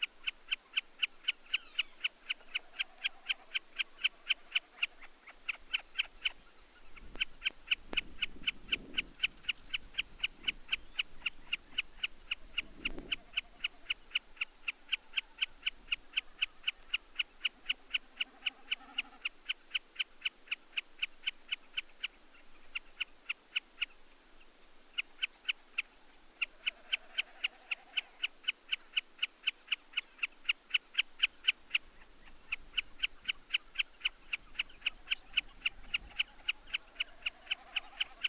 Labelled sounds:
Common Snipe (Gallinago gallinago)